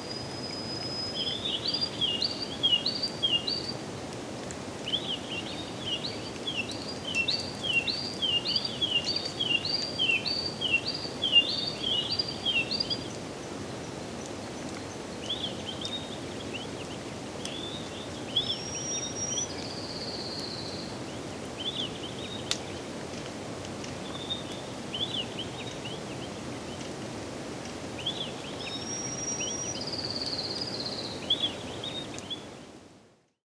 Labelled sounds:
Hume's Bush Warbler (Horornis brunnescens)